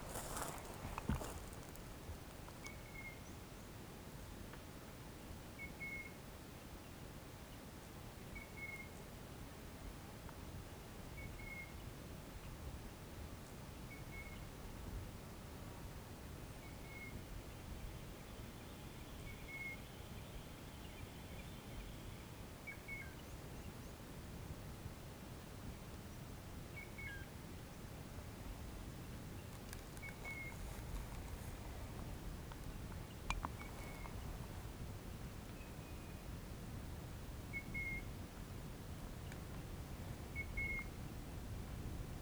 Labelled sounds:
Equatorial Antpitta (Grallaria saturata)
- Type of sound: call